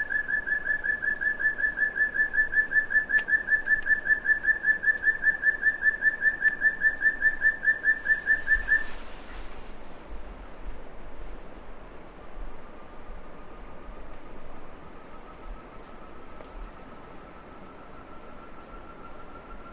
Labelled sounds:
Barred Antthrush (Chamaeza mollissima)
- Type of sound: song